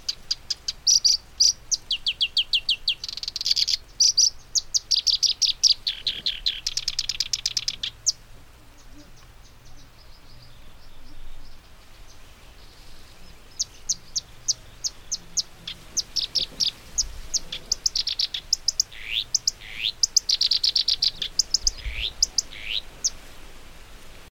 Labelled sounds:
Black-browed Reed Warbler (Acrocephalus bistrigiceps)
- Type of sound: song